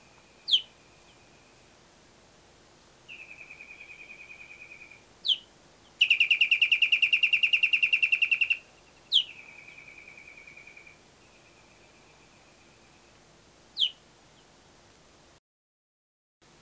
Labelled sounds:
Slaty-crowned Antpitta (Grallaricula nana)
- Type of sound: call